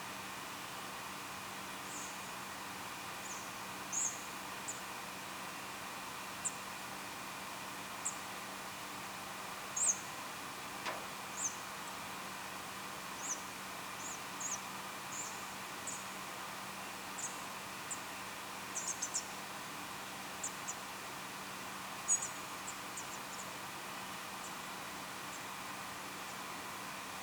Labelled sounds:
Hawfinch (Coccothraustes coccothraustes)
- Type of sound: nocturnal flight call
- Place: Skanörs södra stadspark, Vellinge Municipality, Skåne län, Sweden
- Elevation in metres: 0
- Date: 2020-09-16 03:29